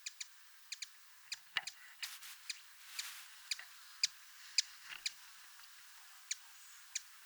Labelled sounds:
Ruby-throated Hummingbird (Archilochus colubris)
- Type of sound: call
- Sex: female
- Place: Santa María Atzompa, Santa María Atzompa, Oaxaca, Mexico
- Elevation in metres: 1700
- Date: 2020-12-24 09:00